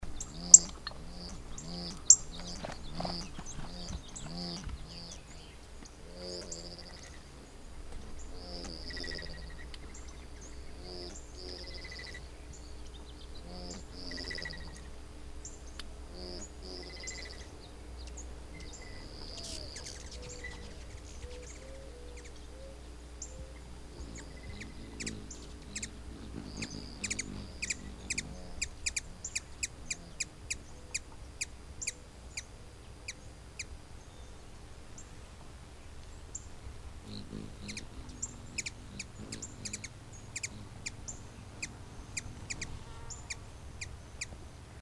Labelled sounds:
Black-chinned Hummingbird (Archilochus alexandri)
- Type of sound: call
- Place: Portal, Arizona, United States
- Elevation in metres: 1400
- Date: 2013-04-18 16:42
- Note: shuttle display, then about 5 display dives, the female calling with a little more shuttle display